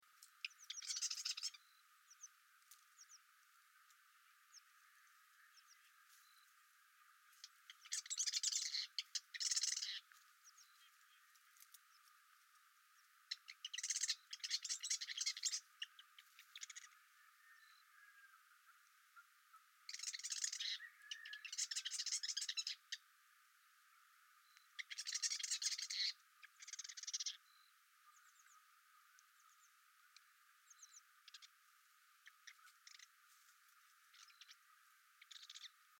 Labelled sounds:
Marsh Wren (Cistothorus palustris)
- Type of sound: song
- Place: Humedal de San Bernardino, Mexico
- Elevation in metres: 2200
- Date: 2021-10-18 18:30